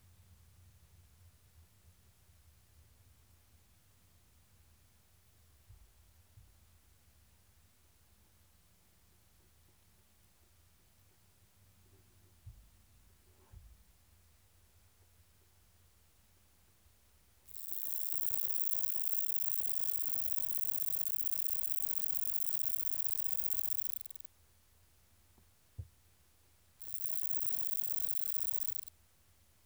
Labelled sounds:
Long-winged Conehead (Conocephalus fuscus)
- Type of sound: calling song